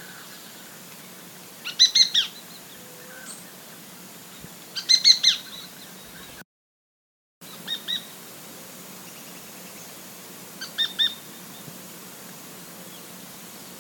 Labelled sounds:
White-whiskered Spinetail (Synallaxis candei)